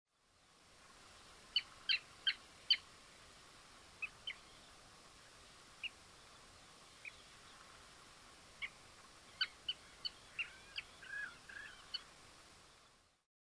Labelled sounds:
South American Tern (Sterna hirundinacea)
- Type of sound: Call
- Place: Argentina El Rodeo-Estancia 25 de Mayo, El Calafate, Santa Cruz, Argentina
- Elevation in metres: 0